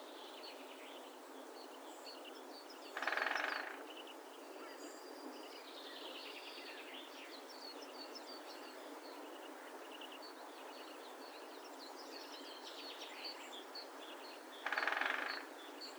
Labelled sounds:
Lesser Spotted Woodpecker (Dryobates minor)
- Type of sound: drumming